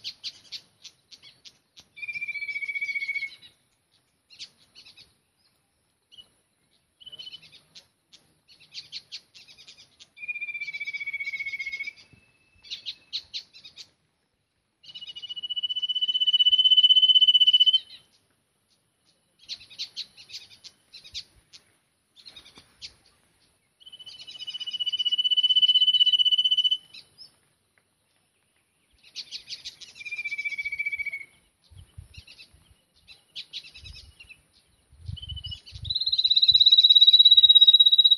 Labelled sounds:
Trilling Cisticola (Cisticola woosnami)